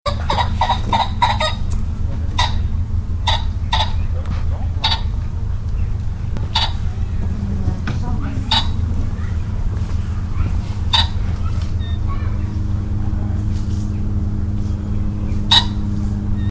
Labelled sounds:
Common Pheasant (Phasianus colchicus)
- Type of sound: call
- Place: De Cocksdorp, Texel, Netherlands
- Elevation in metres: 0
- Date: 2011-10-01